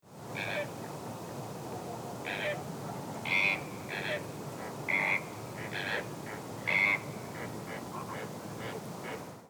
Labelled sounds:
Greater Flamingo (Phoenicopterus roseus)
- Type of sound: call
- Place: Yumurtalık Lagünleri Milli Parkı (Halep çamı ormanı), Adana, Turkey
- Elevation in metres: 0
- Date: 2020-12-13 21:45
- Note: High-pass filtered (250Hz, 6dB). d100 + clippy em272 stereo